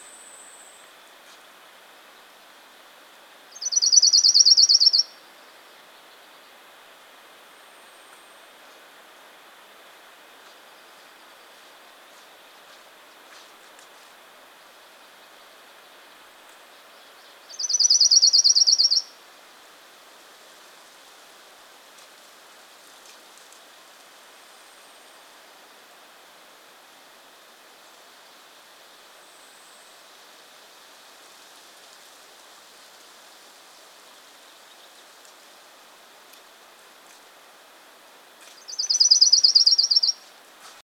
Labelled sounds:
Orange-crowned Warbler (Leiothlypis celata)
- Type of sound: song